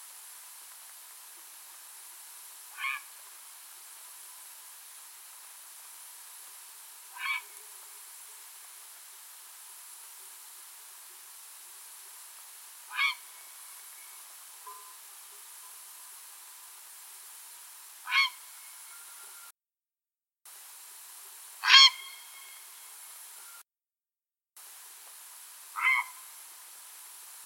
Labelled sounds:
Grey Heron (Ardea cinerea)